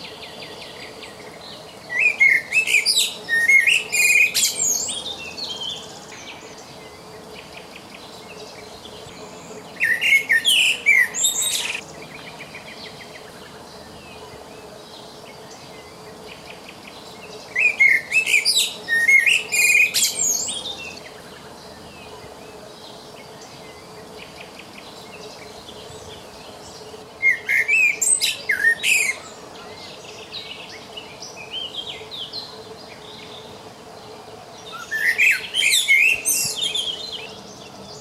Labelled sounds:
Common Blackbird (Turdus merula)
- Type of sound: song